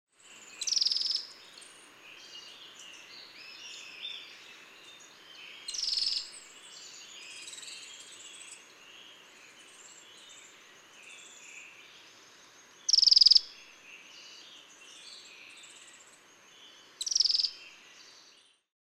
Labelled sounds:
Thorn-tailed Rayadito (Aphrastura spinicauda)
- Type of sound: song
- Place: Reserva Nacional Altos de Lircay, VII Región, Chile
- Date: 2018-12-01 09:00